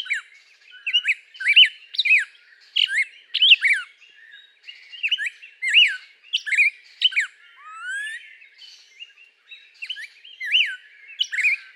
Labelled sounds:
Yellow Grosbeak (Pheucticus chrysopeplus)
- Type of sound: song